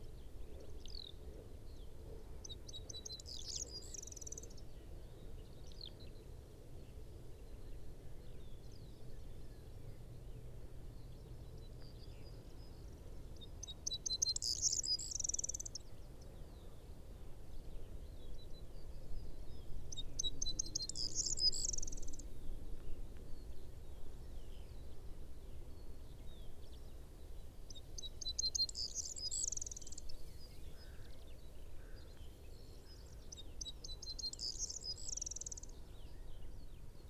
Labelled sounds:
Corn Bunting (Emberiza calandra)
- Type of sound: song
- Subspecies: calandra
- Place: Ryedale District (near West Lutton), North Yorkshire, England, United Kingdom
- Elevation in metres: 110
- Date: 2022-07-06 06:37